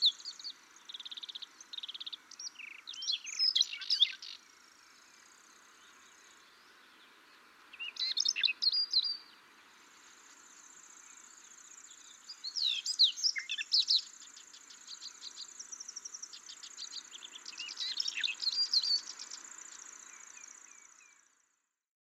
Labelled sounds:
Siberian Rubythroat (Calliope calliope)
- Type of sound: song